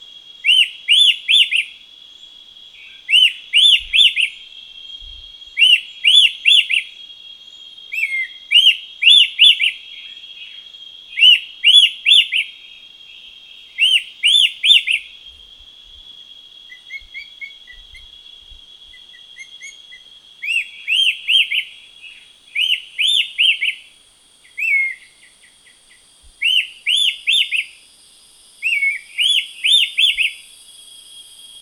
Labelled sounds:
Rufous-tailed Attila (Attila phoenicurus)